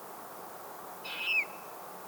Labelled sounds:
Water Rail (Rallus aquaticus)
- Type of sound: nocturnal flight call
- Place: Amersfoort, Amersfoort, Utrecht, Netherlands
- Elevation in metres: 30
- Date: 2022-05-23 00:43